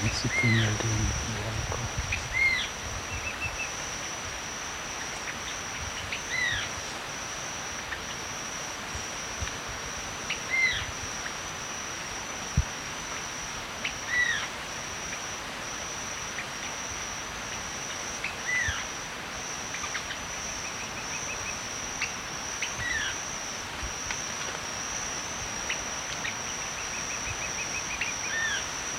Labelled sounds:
Western Fire-eye (Pyriglena maura)
- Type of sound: call
- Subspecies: castanoptera
- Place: Zamora-Chinchipe: Filo de Chumbiriatza, tepui 4.5 km SW Las Orchideas, above "Cabañas Yankuam", Nangaritza Valley, Ecuador
- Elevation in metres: 1550
- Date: 2007-04-10 12:15